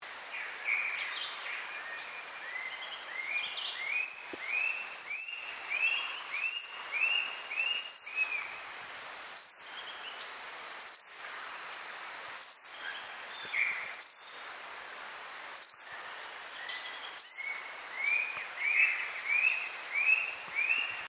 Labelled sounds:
Brazilian Laniisoma (Laniisoma elegans)
- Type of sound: song
- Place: Green Trail, Reserva Ecológica de Guapiaçu, RJ, Brazil
- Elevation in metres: 170
- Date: 2017-10-14 14:30